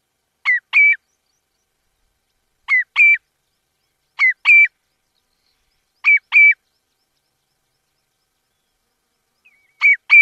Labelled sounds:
Common Redshank (Tringa totanus)